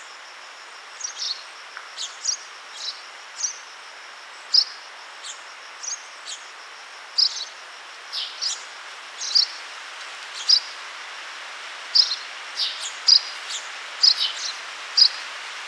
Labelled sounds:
Eurasian Tree Sparrow (Passer montanus)
- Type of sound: call